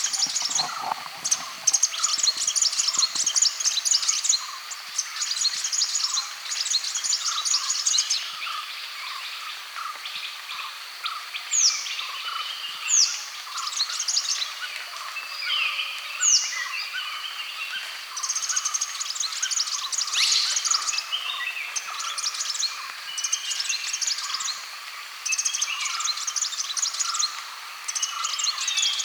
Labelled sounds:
Crimson-backed Sunbird (Leptocoma minima)
- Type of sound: song